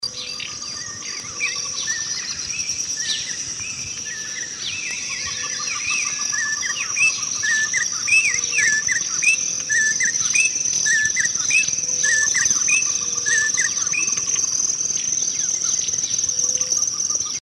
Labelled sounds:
Yellow-tailed Oriole (Icterus mesomelas)
- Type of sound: song
- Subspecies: taczanowskii
- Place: Manabí: Río Ayampe, Ecuador
- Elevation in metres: 25
- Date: 1990-12-29